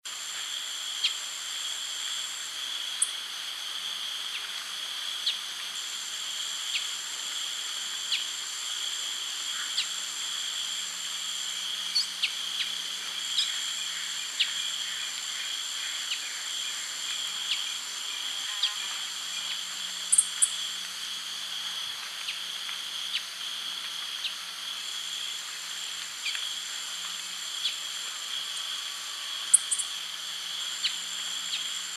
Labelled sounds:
White-shouldered Tanager (Loriotus luctuosus)
- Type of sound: call, calls
- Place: Rio Tapajós, Apuí, Amazonas, Brazil
- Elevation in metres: 112
- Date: 2008-03-12 9:40